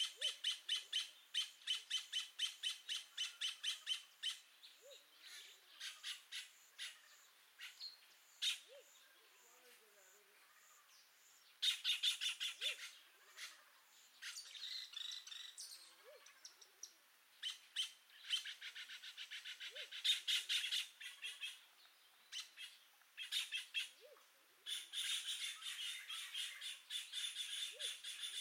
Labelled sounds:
White-billed Buffalo Weaver (Bubalornis albirostris)
- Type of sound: call, song
- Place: Simal, Fatick, Senegal
- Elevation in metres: 10
- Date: 2015-05-03 07:15